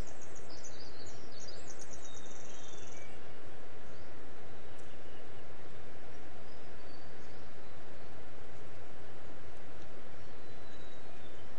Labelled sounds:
Pacific Wren (Troglodytes pacificus)
- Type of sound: song